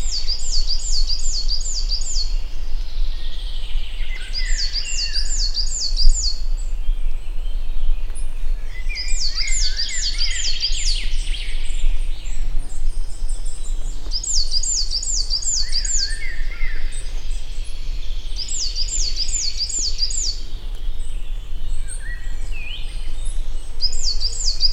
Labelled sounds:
Coal Tit (Periparus ater)
- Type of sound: song